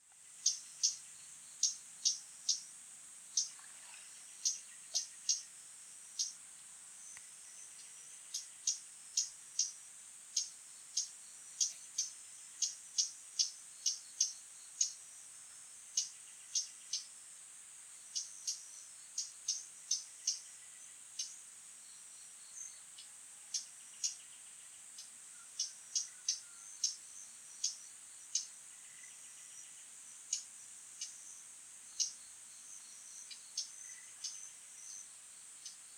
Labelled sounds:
Scarlet-backed Flowerpecker (Dicaeum cruentatum)
- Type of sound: call
- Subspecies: cruentatum
- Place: Nong Sa Ngai, Phonsavang, Vientiane Province, Laos
- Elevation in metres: 170
- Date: 2024-01-14 07:45